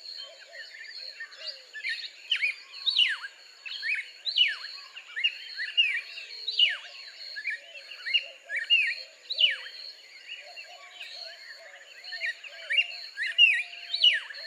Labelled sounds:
Yellow Grosbeak (Pheucticus chrysopeplus)
- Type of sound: song